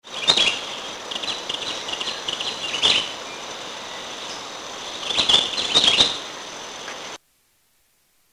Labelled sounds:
Red-faced Woodland Warbler (Phylloscopus laetus)
- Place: Bigugu Trail, Nyungwe Forest, SW Rwanda, Rwanda
- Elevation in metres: 2600
- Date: 2010-01-24 09:30